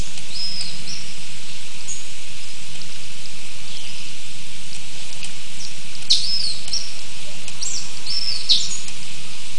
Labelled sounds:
Rufous-thighed Kite (Harpagus diodon)
- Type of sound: flight call, song
- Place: Sitio Tomio, Salete, Santa Catarina State, Brazil
- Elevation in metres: 460
- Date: 2010-01-07 10:37